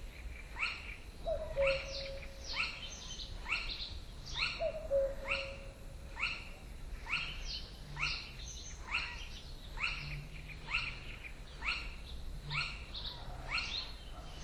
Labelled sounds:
Spotted Crake (Porzana porzana)
- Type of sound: song